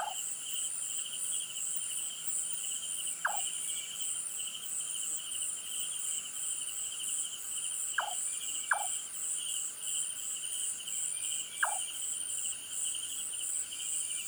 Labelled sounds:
Large-tailed Nightjar (Caprimulgus macrurus)
- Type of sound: song